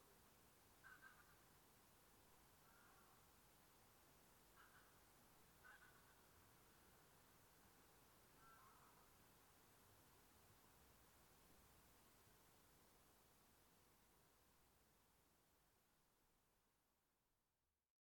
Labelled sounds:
Greylag Goose (Anser anser)
- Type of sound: nocturnal flight call